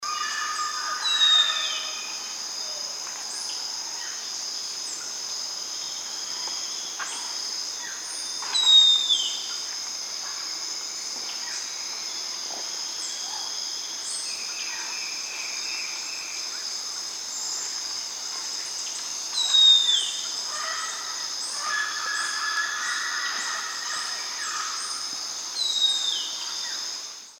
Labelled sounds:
Black-faced Hawk (Leucopternis melanops)
- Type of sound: call
- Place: Serra do Navio, AP, Brazil
- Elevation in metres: 125
- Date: 2000-12-01 07:16